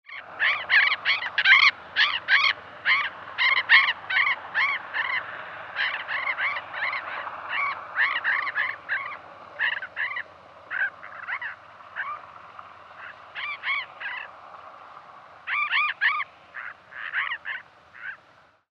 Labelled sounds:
Burrowing Parrot (Cyanoliseus patagonus)
- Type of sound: call
- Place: Quimes ruins, Tucuman, Argentina
- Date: 2013-10-13 17:00